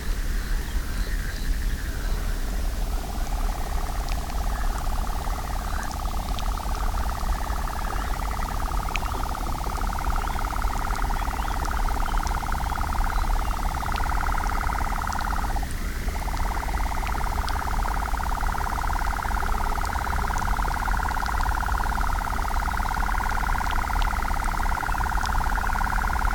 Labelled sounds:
European Nightjar (Caprimulgus europaeus)
- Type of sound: subsong
- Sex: male
- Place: Ahlen-Falkenberger Moor, Lower Saxony, Germany
- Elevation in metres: 0
- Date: 2023-06-05 00:00